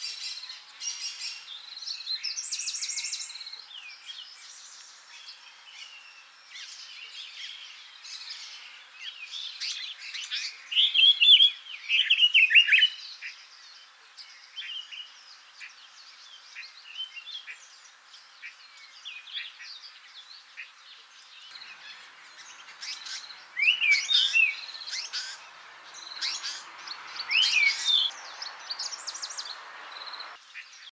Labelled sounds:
African Paradise Flycatcher (Terpsiphone viridis)
- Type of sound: song